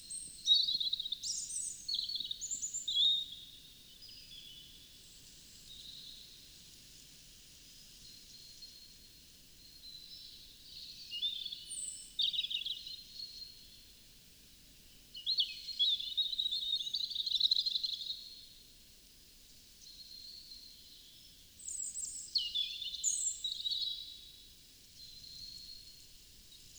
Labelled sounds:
European Robin (Erithacus rubecula)
- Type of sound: song
- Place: Braize, Allier, Auvergne, France
- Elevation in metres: 220
- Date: 2020-02-25 05:39